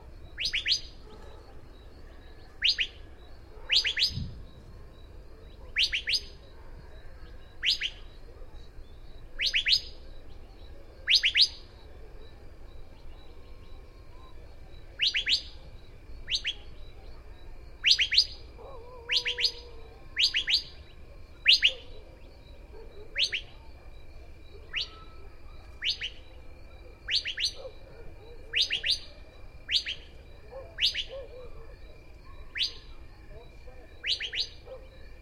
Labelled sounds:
Curve-billed Thrasher (Toxostoma curvirostre)
- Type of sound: call
- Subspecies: curvirostre
- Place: Oaxaca, San Augustin Etla, terreno de Golf, Mexico
- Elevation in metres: 1700
- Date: 2016-11-05 18:30
- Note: Wildtronics mono Amplified DR05 seen Just before night